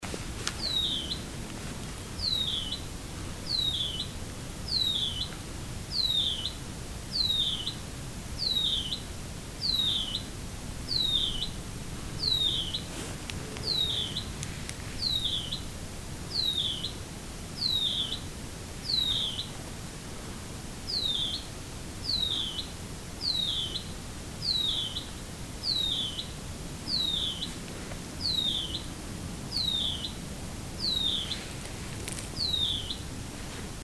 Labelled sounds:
Band-winged Nightjar (Systellura longirostris)
- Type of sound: call, nocturnal flight call
- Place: Curacaví, Melipilla, Región Metropolitana, Chile
- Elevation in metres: 400
- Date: 2020-12-18 09:30